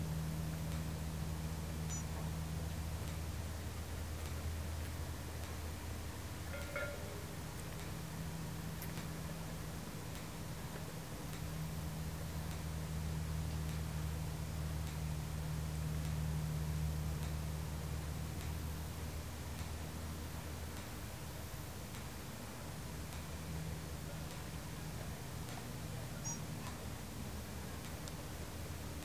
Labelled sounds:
Spotted Flycatcher (Muscicapa striata)
- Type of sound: nocturnal flight call
- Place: Lasseubetat, Pyrénées-Atlantiques, Nouvelle-Aquitaine, France
- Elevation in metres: 300
- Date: 2021-08-26 01:28
- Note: Calls at 0:01 and 0:25